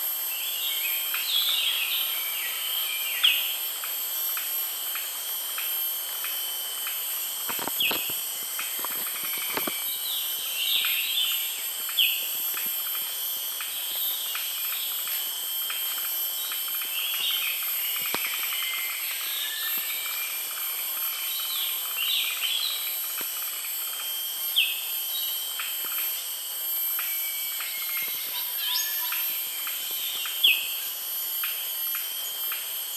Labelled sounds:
Puff-backed Bulbul (Euptilotus eutilotus)
- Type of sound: song
- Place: Ulu Temburong, Temburong, Brunei
- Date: 2021-06-05 08:11